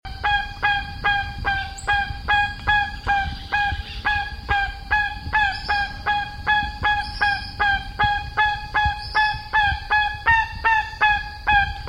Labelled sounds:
Crested Guan (Penelope purpurascens)
- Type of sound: call
- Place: Volcan Lakes, Chiriqui province, Panama
- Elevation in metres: 1300
- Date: 2007-08-15 10:00